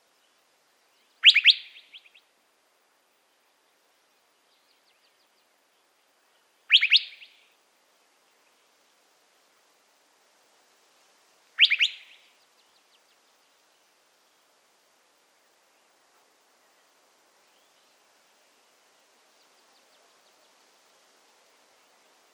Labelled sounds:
Curve-billed Thrasher (Toxostoma curvirostre)
- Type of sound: call